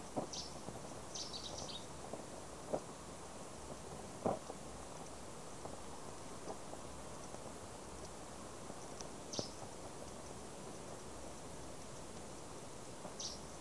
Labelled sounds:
Cetti's Warbler (Cettia cetti)
- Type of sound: song